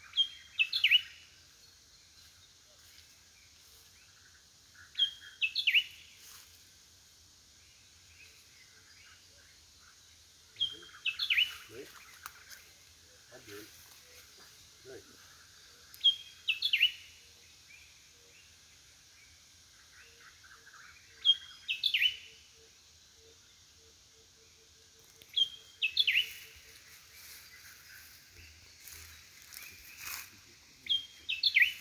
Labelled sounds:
Kretschmer's Longbill (Macrosphenus kretschmeri)